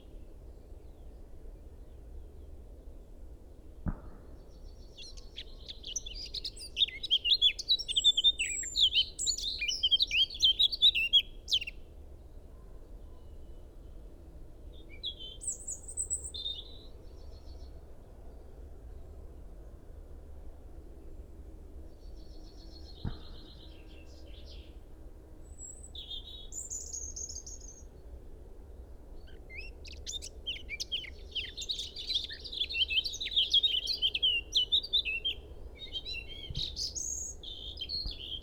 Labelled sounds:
Eurasian Blackcap (Sylvia atricapilla)
- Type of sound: song